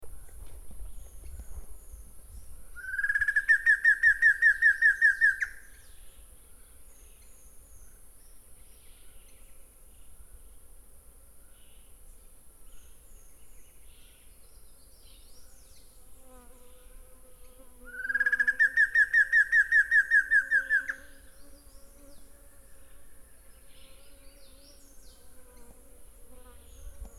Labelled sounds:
Giant Antshrike (Batara cinerea)
- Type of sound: song
- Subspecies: cinerea
- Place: Forestal Belga (Cruce Caballero), San Pedro, Misiones, Argentina
- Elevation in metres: 420
- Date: 2019-10-15 10:00
- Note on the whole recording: BLL526-29 "AVES ARGENTINAS/AOP Inventario Fauna"